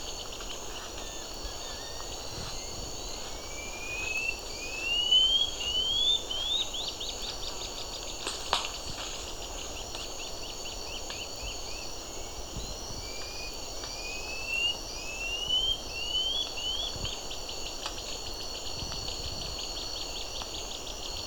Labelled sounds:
Common Scale-backed Antbird (Willisornis poecilinotus)